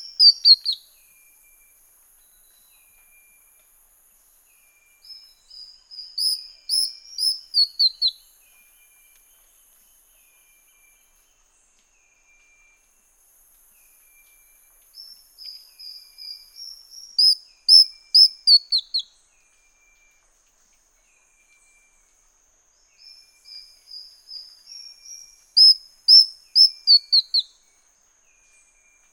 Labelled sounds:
Esmeraldas Antbird (Sipia nigricauda)
- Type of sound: song